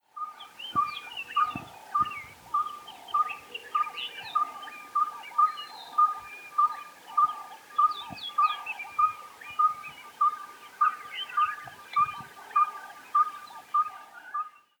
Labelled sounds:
Yellow-fronted Tinkerbird (Pogoniulus chrysoconus)
- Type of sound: call
- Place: Koster, Bojanala, North West, South Africa
- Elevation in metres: 1400
- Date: 2019-04-25 07:30
- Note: Long call from top of tree